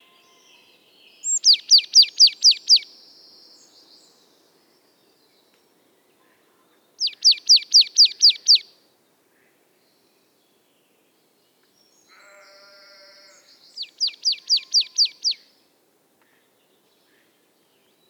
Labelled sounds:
Marsh Tit (Poecile palustris)
- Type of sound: song
- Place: Bolam, Northumberland, England, United Kingdom
- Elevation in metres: 130
- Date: 1991-04-13 07:00